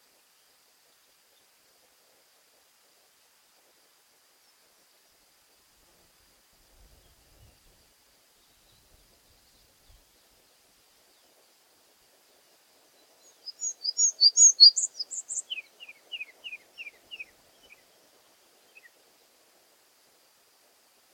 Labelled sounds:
Semicollared Flycatcher (Ficedula semitorquata)
- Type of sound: song